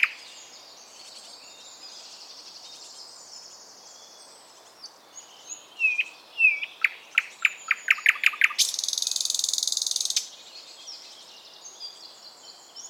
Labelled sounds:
Thrush Nightingale (Luscinia luscinia)
- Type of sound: song